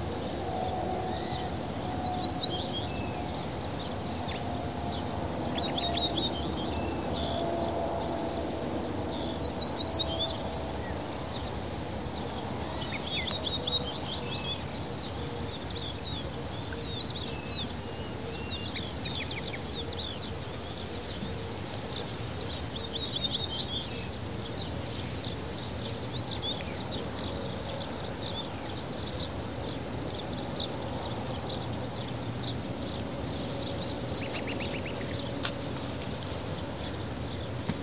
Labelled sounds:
Woodlark (Lullula arborea)
- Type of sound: song